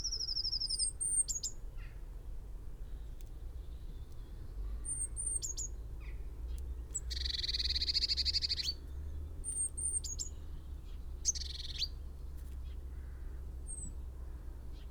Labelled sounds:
Eurasian Blue Tit (Cyanistes caeruleus)
- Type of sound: call
- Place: Ryedale District (near Helperthorpe), North Yorkshire, England, United Kingdom
- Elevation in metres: 80
- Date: 2018-02-05 08:38
- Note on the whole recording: Blue tit call ... not filtered ... parabolic ... background noise ... blue tit churring ... great tit tinking